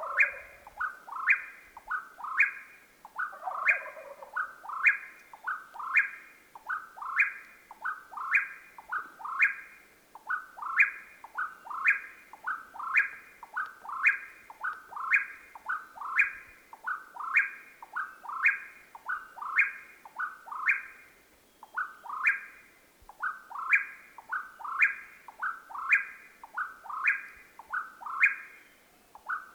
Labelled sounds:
Mexican Whip-poor-will (Antrostomus arizonae)
- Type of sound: call